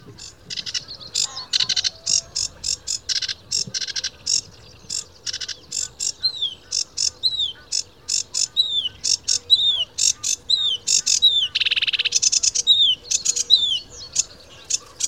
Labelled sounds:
Sedge Warbler (Acrocephalus schoenobaenus)
- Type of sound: song
- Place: Zevenhoven, Nieuwkoop, South Holland, Netherlands
- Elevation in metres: 0
- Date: 2022-04-23 8:45